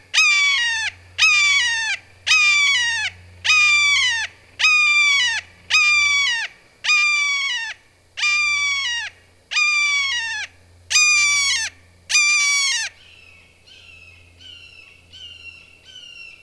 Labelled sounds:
Red-shouldered Hawk (Buteo lineatus)
- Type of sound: call
- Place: Iola, Grimes County, Texas, United States
- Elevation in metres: 60
- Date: 1990-03-04 17:00
- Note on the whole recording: Habitat was a hardwood forest. This recording was made from under an active nest. There were two nestlings in the nest (they are the ones doing most of the calling), and one adult flying around the nest (sometimes calling). Other sounds in the background are American Crow, Barred Owls, and Blue Jays. Equipment was Sony TCD5M recorder and a Sennheiser ME88 microphone. The original recording is now archived at the Dudley T. Dougherty Natural Sounds Collection at Normanna, Texas